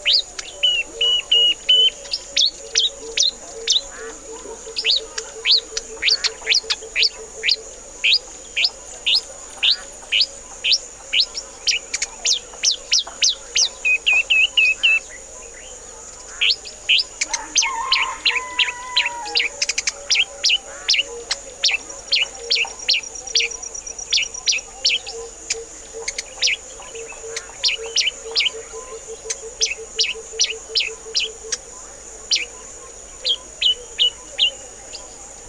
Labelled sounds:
Red-faced Cisticola (Cisticola erythrops)
- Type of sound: song
- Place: Kakum National Park, Ghana
- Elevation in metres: 170
- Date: 2018-02-04 09:00